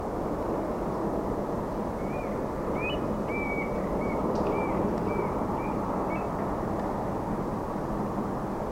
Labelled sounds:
Eurasian Stone-curlew (Burhinus oedicnemus)
- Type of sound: nocturnal flight call
- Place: Mouroux, Seine-et-Marne, Île-de-France, France
- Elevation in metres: 140
- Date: 2023-04-10 02:30